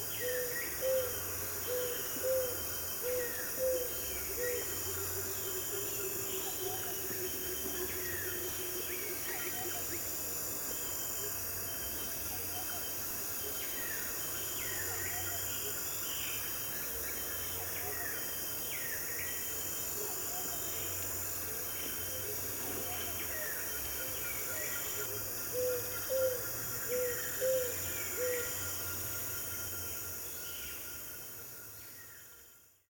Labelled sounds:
Narina Trogon (Apaloderma narina)
- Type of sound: song